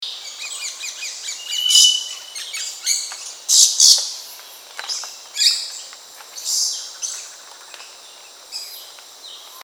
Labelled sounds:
Duchess Lorikeet (Charmosynoides margarethae)
- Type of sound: call
- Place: near Hambere, Kolombangara, New Georgia Group, Western Province, Solomon Islands
- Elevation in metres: 10
- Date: 2015-09-08 11:24